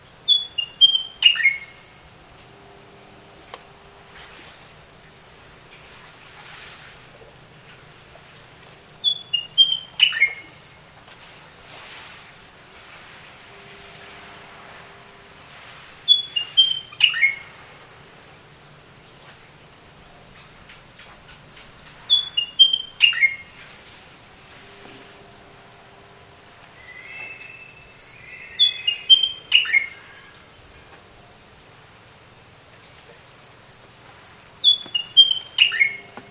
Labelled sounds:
Willie Wagtail (Rhipidura leucophrys)
- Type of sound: song
- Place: Weda, Central Halmahera, North Maluku, Indonesia
- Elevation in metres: 200
- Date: 2013-09-16 13:30